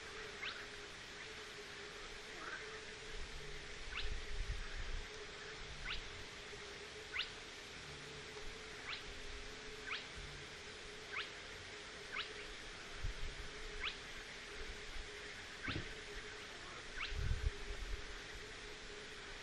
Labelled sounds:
Spotted Crake (Porzana porzana)
- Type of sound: song